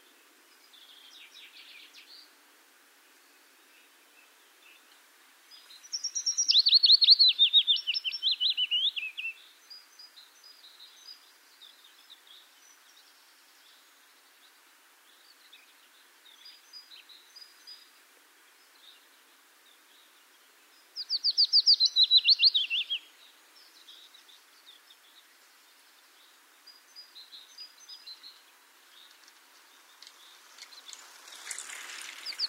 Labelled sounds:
Willow Warbler (Phylloscopus trochilus)
- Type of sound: song